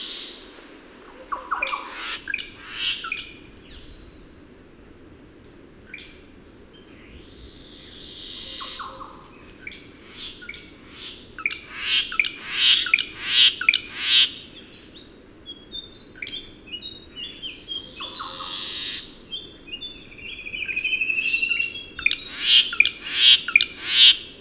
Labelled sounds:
Shining Flycatcher (Myiagra alecto)
- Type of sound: call